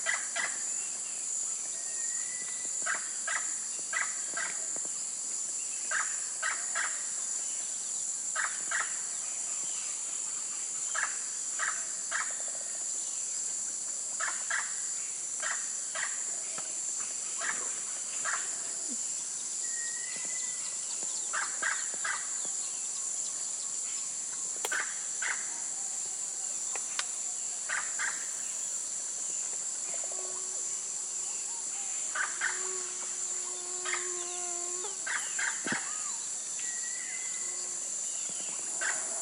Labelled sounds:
Little Tinamou (Crypturellus soui)
- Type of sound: song
- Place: San Miguel, Putumayo, Colombia
- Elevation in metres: 300
- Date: 2019-04-18 14:30
- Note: Grabado desde un potrero sobre un parche de bosque cercano a un rio (300 msnm aproximadamente), vegetacion con intervenciones pero aun con permanensia de sotobosque, potreros y corredores de pequeños fragmentos de bosque en sus alrededores. la grabacion no tiene modificaciones, el individuo indeterminado vocaliza en los segundos: 02, 20 y 36, inicialmente sospeche de un Tinamidae o un Grallariidae. en el audio tambien se escuchan vocalizaciones de: Psarocolius angustifrons, Patagioenas subvinacea, Plecturocebus discolor